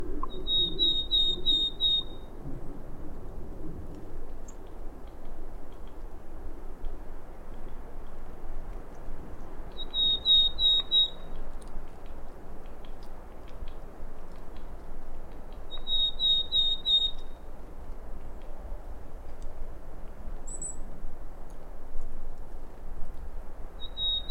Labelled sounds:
Willow Tit (Poecile montanus)
- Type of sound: song
- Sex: male
- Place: Gmina Zagórz (near Mokre), sanocki, Województwo podkarpackie, Poland
- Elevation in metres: 460
- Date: 2018-03-23 15:00